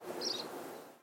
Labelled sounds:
Two-barred Warbler (Phylloscopus plumbeitarsus)
- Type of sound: call
- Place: Rechka Mishiha village at Baikal Ringing Station, Tankhoy, Irkutsk, Russian Federation
- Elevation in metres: 460
- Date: 2019-06-07 08:00